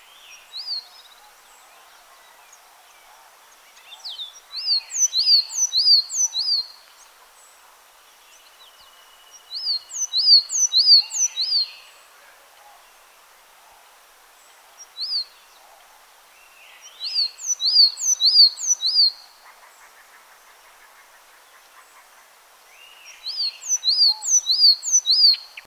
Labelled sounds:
Cabanis's Bunting (Emberiza cabanisi)
- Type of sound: song